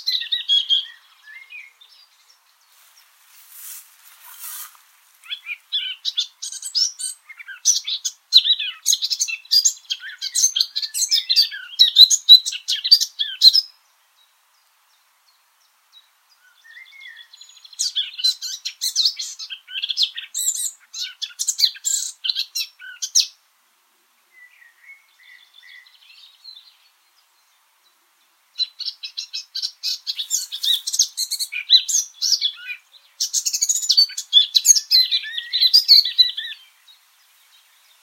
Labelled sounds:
Garden Warbler (Sylvia borin)
- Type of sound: song